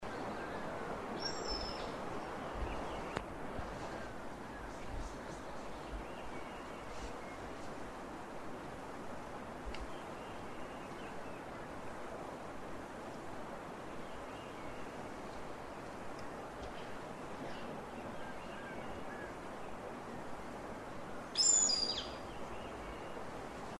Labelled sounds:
White-rumped Hawk (Parabuteo leucorrhous)
- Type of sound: call
- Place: Gocta, near Chachapoyas, Amazonas, Peru
- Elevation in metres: 1600
- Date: 2006-05-28 10:00